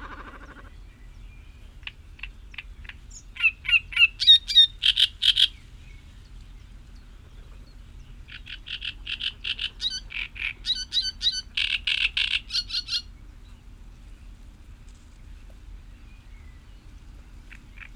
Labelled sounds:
Great Reed Warbler (Acrocephalus arundinaceus)
- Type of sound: song